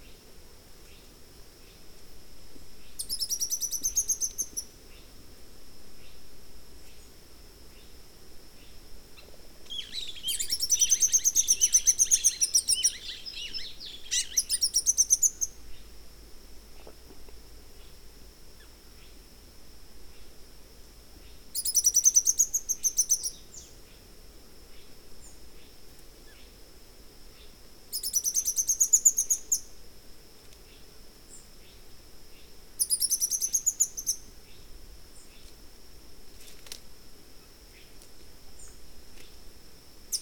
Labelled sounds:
Guira Tanager (Hemithraupis guira)
- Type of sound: song